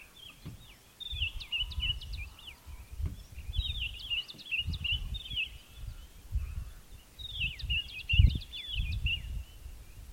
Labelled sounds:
White-browed Scrub Robin (Cercotrichas leucophrys)
- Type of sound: song
- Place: Grahamstown, Western District, Eastern Cape, South Africa
- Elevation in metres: 550
- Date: 2016-01-09 08:30
- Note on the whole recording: Bird seen calling from a tree in Acacia thicket in summer